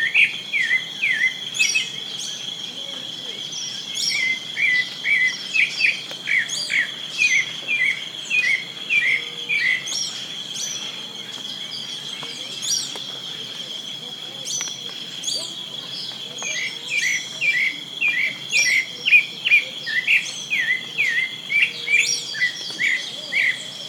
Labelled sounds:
Pale-breasted Thrush (Turdus leucomelas)
- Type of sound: song